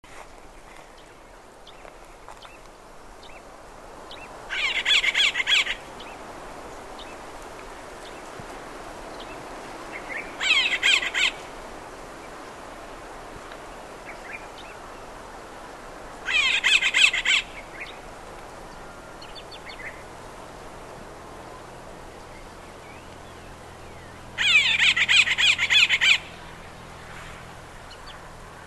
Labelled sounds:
Black-lored Babbler (Turdoides sharpei)
- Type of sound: call
- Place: north of Lk Mburo NP, Uganda
- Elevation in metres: 1310
- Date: 2015-09-09 17:41